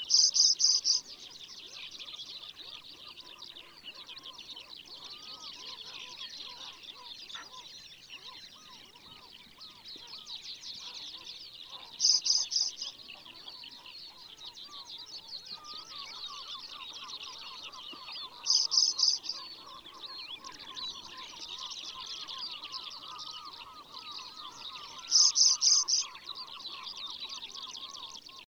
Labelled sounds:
Pallas's Reed Bunting (Emberiza pallasi)
- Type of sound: song